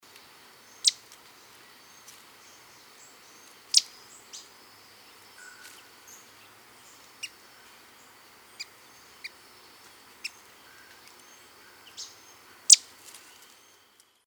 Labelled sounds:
Streak-capped Antwren (Terenura maculata)
- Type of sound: call
- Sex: male
- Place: Perequê - Angra dos Reis - RJ, Brazil
- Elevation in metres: 50
- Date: 2002-08-01 09:28
- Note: Lowland secondary growth and overgrown plantations. Male. This is Call C in our DVD-ROM 'Birds of Brazil'